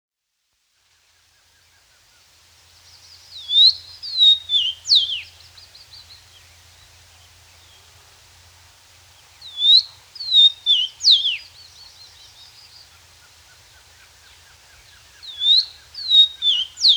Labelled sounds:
Vermilion Cardinal (Cardinalis phoeniceus)
- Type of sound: song
- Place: South of Coro, Falcon, Venezuela
- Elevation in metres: 100
- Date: 2006-10-30 8:00